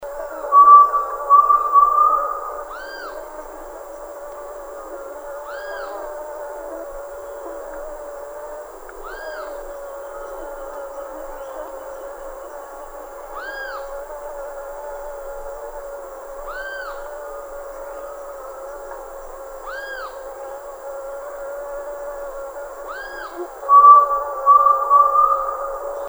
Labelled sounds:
Undulated Tinamou (Crypturellus undulatus)
- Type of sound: canto
- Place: Área 2 - Consultoria Terracal, Guadalupe-PI, Piauí, Brazil
- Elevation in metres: 155
- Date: 2015-03-11 17:05
- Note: remarks:Gravação BOA de Guira guira; habitat:Cerrado/Caatinga; recorder:Sony PCM-M10; microphone:Sennheiser ME-066; volume setting:5.; weather:Ensolarado